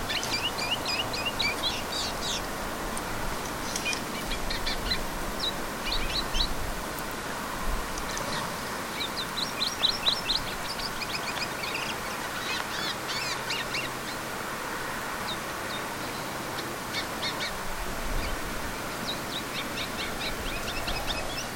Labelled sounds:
Hawaii Amakihi (Chlorodrepanis virens)
- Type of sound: subsong